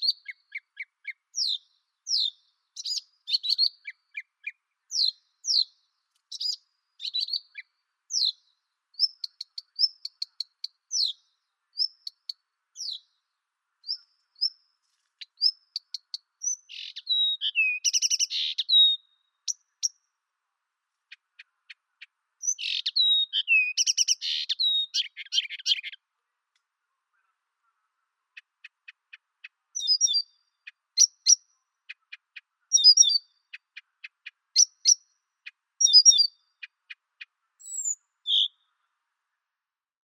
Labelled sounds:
Blyth's Reed Warbler (Acrocephalus dumetorum)
- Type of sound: song